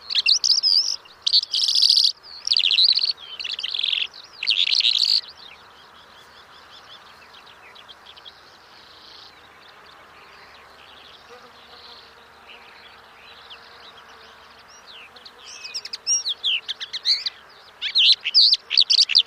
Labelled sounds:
Calandra Lark (Melanocorypha calandra)
- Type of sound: song